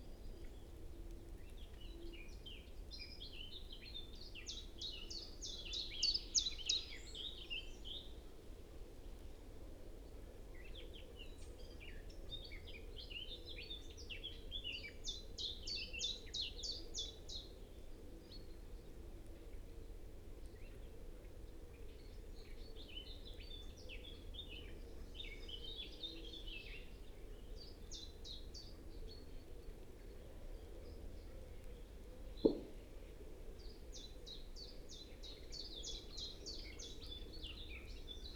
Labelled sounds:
Common Chiffchaff (Phylloscopus collybita)
- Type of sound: song